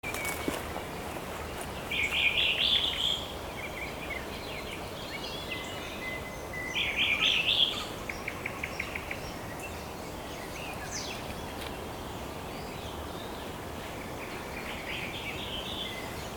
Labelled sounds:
Redwing (Turdus iliacus)
- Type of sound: song
- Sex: male
- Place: Cheboksary, gorod Cheboksary, Республика Чувашская - Чувашия, Russian Federation
- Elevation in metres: 190
- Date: 2014-05-26 19:00